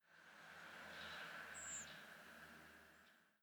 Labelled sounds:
Redwing (Turdus iliacus)
- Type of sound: nocturnal flight call
- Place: Tychy Hetmańska (near Tychy), Tychy, śląskie, Poland
- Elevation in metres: 260
- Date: 2019-12-05 20:45
- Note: Nocturnal recording in the city, high pass filter 5000 Hz 6 dB, ZOOM H1n